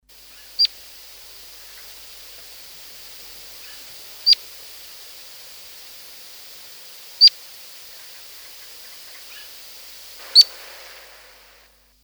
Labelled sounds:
Giant Hummingbird (Patagona gigas)
- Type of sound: call
- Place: La Reina, Region Metropolitana, Chile